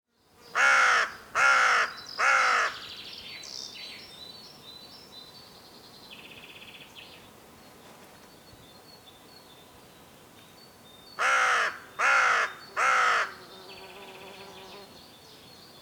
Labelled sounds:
Hooded Crow (Corvus cornix)
- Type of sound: call
- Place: Darkesh, Maneh Va Samalqan, North Khorasan Province, Iran
- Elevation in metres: 1600
- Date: 2022-04-30 11:45